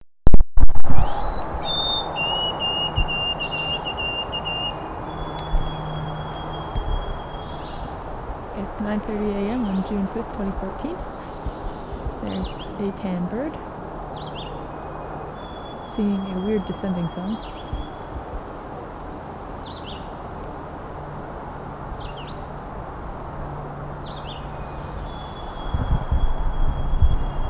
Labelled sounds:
White-throated Sparrow (Zonotrichia albicollis)
- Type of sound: song
- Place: White Court, Canada
- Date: 2016-06-05 09:30